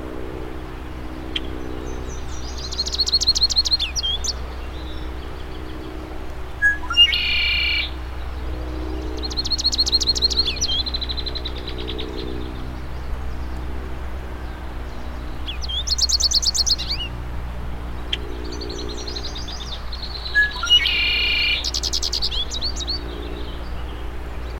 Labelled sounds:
American Goldfinch (Spinus tristis)
- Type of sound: song